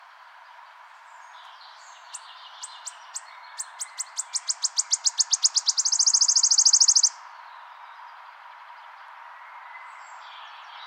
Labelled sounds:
Wood Warbler (Phylloscopus sibilatrix)
- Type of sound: song
- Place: Gålö, Stockholm County, Sweden
- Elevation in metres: 10
- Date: 2019-05-12 07:30